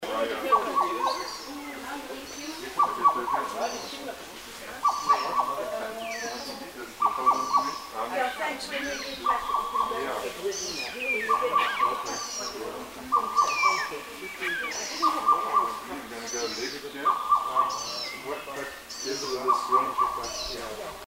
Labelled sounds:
Madagascar Cuckoo (Cuculus rochii)
- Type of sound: song
- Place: Ranomafana National Park, Fianarantsoa, Madagascar
- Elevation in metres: 1100
- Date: 2013-11-06 07:00